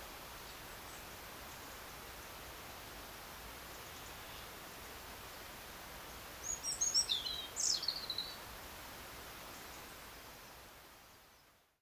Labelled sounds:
European Robin (Erithacus rubecula)
- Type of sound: subsong